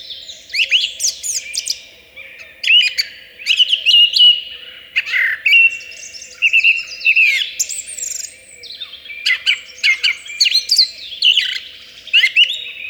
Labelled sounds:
Song Thrush (Turdus philomelos)
- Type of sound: song